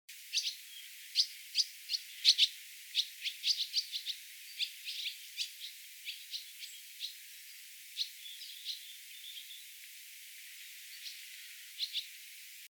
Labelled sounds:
Barn Swallow (Hirundo rustica)
- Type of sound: flight call
- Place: Toherbane, Kerry, County Kerry, Ireland
- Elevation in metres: 20
- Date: 2022-09-14 08:00